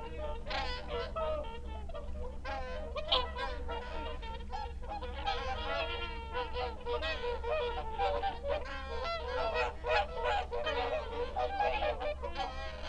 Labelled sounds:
Whooper Swan (Cygnus cygnus)